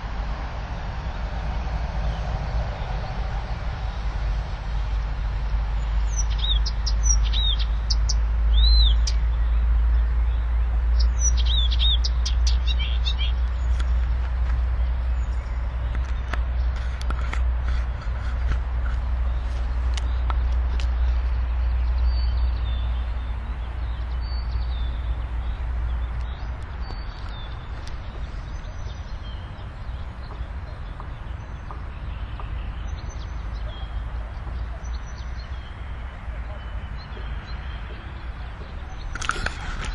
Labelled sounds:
Blyth's Reed Warbler (Acrocephalus dumetorum)
- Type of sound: song